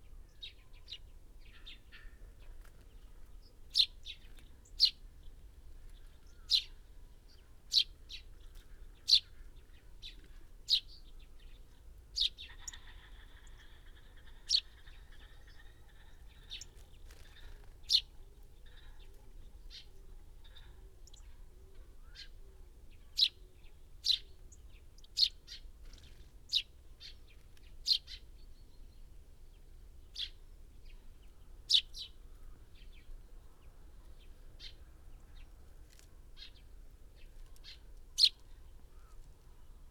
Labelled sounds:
Eurasian Tree Sparrow (Passer montanus)
- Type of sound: call